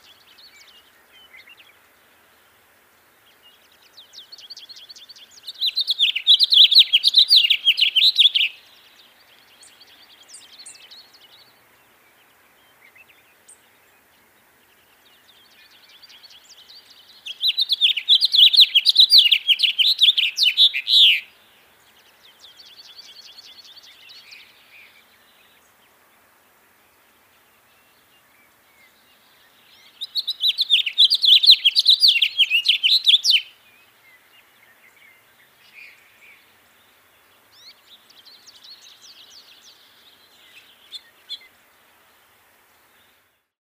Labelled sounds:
House Finch (Haemorhous mexicanus)
- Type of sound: call